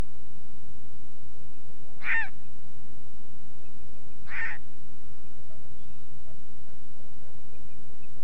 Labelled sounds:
Grey Heron (Ardea cinerea)
- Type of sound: flight call
- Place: Carne, Wexford, County Wexford, Ireland
- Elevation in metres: 0
- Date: 2022-12-06 02:00